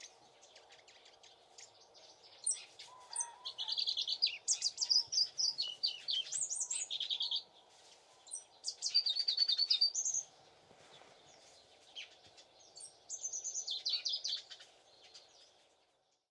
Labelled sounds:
Pallas's Leaf Warbler (Phylloscopus proregulus)
- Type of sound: song